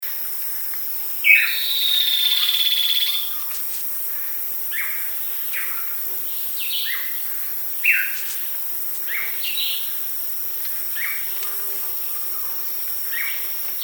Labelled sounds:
Rufous-breasted Leaftosser (Sclerurus scansor)
- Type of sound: song
- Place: Planície Alta, SC, Brazil
- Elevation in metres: 70
- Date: 2002-11-30 08:32
- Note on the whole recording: Humid forest on steep hillside - two songs at interval of 50 secs